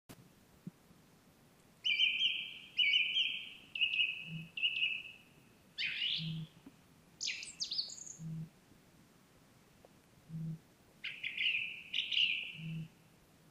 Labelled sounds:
Song Thrush (Turdus philomelos)
- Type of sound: song
- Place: Oder-Spree (near Storkow (Mark)), Brandenburg, Germany
- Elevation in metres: 70
- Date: 2015-04-06 05:40